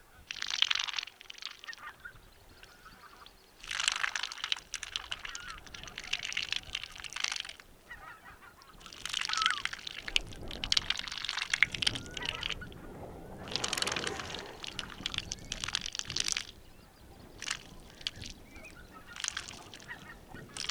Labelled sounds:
Baikal Teal (Sibirionetta formosa)
- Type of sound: call